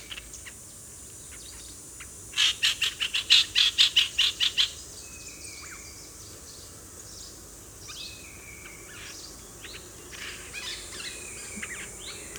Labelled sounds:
Malabar Woodshrike (Tephrodornis sylvicola)
- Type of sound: call